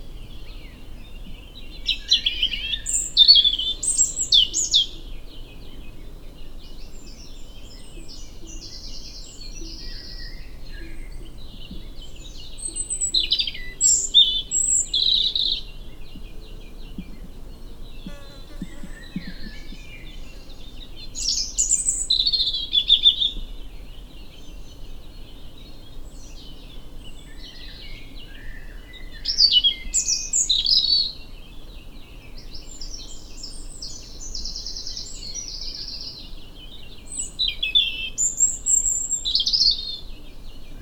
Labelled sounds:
European Robin (Erithacus rubecula)
- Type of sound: song